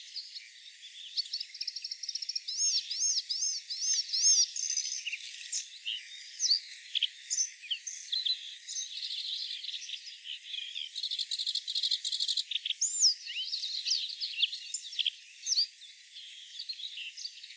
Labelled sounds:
Bluethroat (Luscinia svecica)
- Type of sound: song